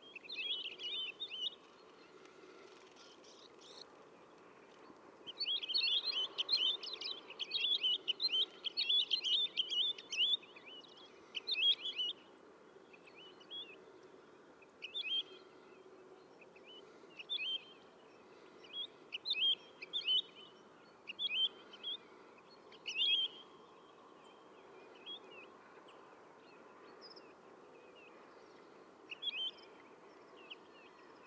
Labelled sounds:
Woodlark (Lullula arborea)